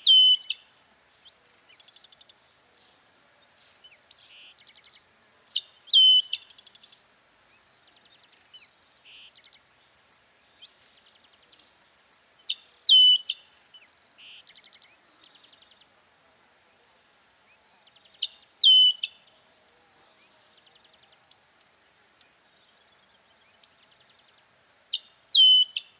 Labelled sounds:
Rufous-winged Sparrow (Peucaea carpalis)
- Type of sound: song